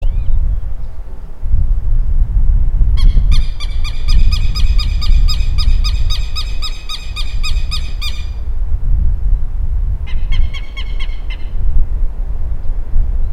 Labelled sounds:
Southern Lapwing (Vanellus chilensis)
- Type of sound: alarm call
- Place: Provincia de Guanacaste, Costa Rica
- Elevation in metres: 10
- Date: 2017-01-18 06:00